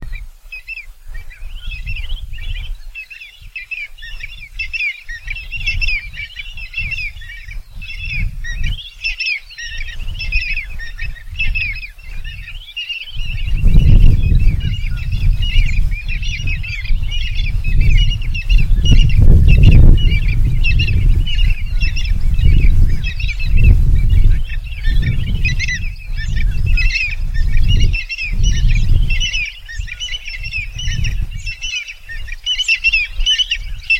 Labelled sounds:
Shelley's Francolin (Scleroptila shelleyi)
- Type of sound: call
- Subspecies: shelleyi
- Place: Nylstroom, Bosveld, Limpopo, South Africa
- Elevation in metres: 1500
- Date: 2014-11-29 12:20